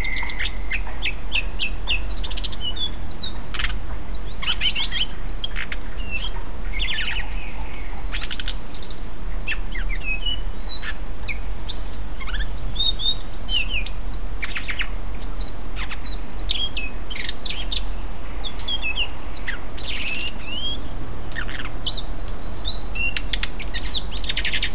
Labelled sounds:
White-bellied Blue Robin (Sholicola albiventris)
- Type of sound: song